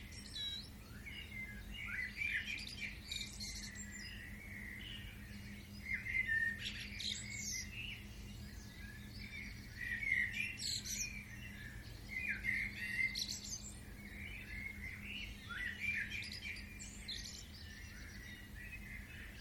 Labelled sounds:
Common Blackbird (Turdus merula)
- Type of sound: song